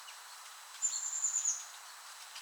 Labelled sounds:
European Crested Tit (Lophophanes cristatus)
- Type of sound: call
- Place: Hov, Uppsala, Uppsala län, Sweden
- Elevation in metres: 30
- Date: 2021-10-05 07:01